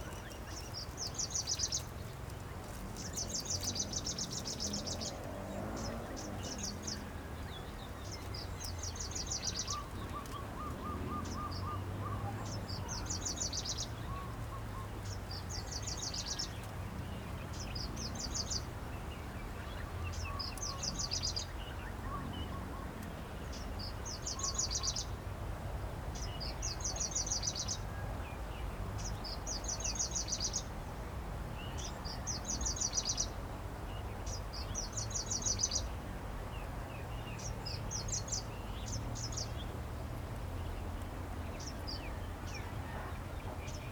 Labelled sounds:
Grey-breasted Prinia (Prinia hodgsonii)
- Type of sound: song